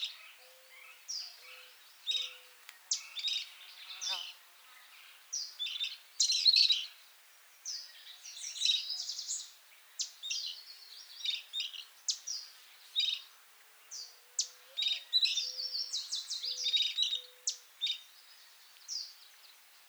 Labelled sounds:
Northern Beardless Tyrannulet (Camptostoma imberbe)
- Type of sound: call